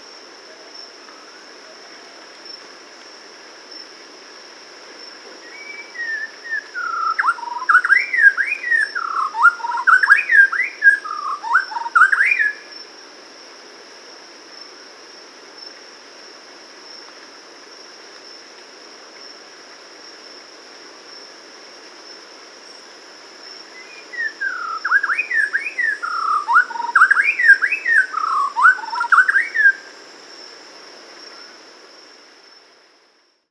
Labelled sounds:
White-crowned Shama (Copsychus stricklandii)
- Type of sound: song